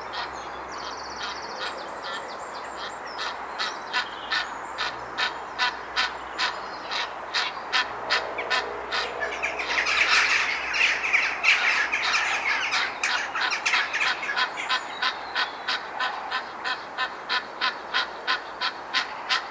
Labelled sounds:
Egyptian Goose (Alopochen aegyptiaca)